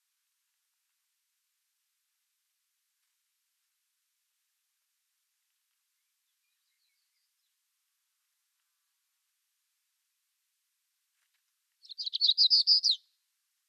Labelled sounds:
Black-throated Grey Warbler (Setophaga nigrescens)